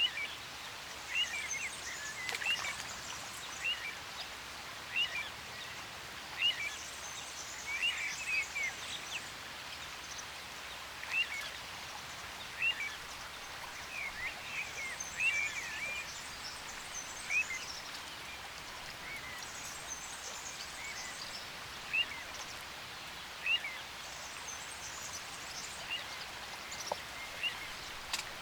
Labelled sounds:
Little Ringed Plover (Charadrius dubius)
- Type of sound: song